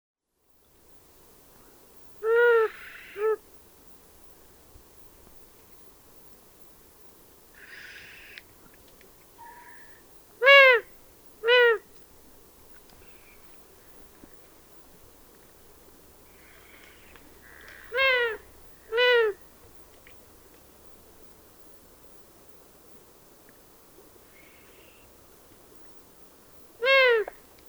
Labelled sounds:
Flammulated Owl (Psiloscops flammeolus)
- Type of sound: song
- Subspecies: flammeolus
- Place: NFD Rd 1500, Yakima Co., Washington, United States
- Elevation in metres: 1140
- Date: 2010-08-17 24:10
- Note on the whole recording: Calls made by adult from about 15ft away. Response to vocal imitation